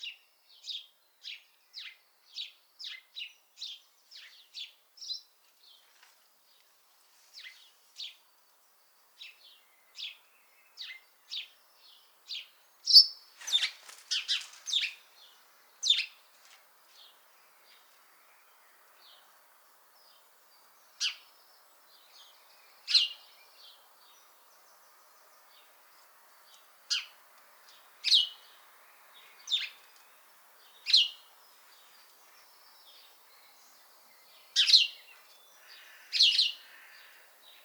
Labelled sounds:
House Sparrow (Passer domesticus)
- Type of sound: song